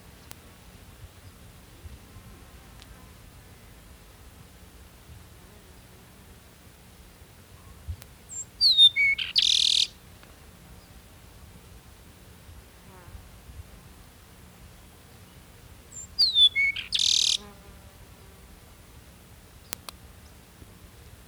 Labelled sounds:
Peruvian Meadowlark (Leistes bellicosus)
- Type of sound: song